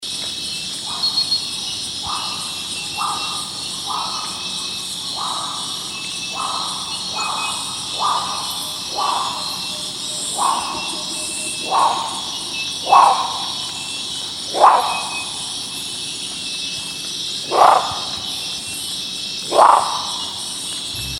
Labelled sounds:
Great Potoo (Nyctibius grandis)
- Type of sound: song, song in flight
- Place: Orellana: Yarina Eco Lodge, right bank Río Napo, Ecuador
- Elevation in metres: 245
- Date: 2003-02-27 05:20